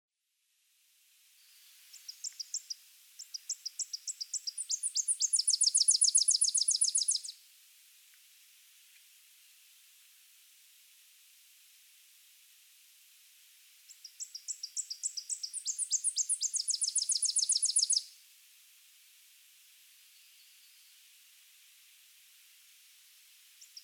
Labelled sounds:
Tennessee Warbler (Leiothlypis peregrina)
- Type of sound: song
- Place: Lac-au-Brochet, La Haute-Côte-Nord, Québec, Canada
- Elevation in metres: 260
- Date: 2014-06-21 09:52
- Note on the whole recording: Singing from treetop. Habitat: mature coniferous forest